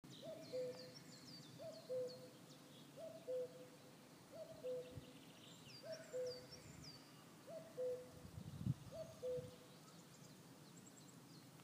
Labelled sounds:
Common Cuckoo (Cuculus canorus)
- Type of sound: song
- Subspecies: canorus
- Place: Fie' allo Sciliar, Provincia di Bolzano - Alto Adige, Trentino-Alto Adige, Italy
- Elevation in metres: 1100
- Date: 2016-04-21 16:30
- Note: Bird singing from a tree